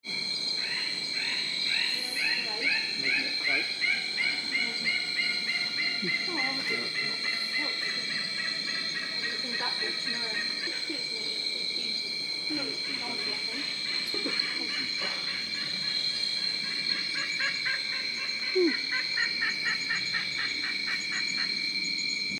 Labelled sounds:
Red-necked Crake (Rallina tricolor)
- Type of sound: song
- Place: Kingfisher Park, Julatten Atherton Tableland Qld, Australia
- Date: 2011-12-23 20:01